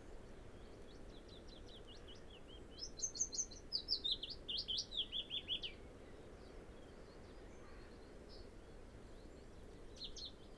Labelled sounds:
Willow Warbler (Phylloscopus trochilus)
- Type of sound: song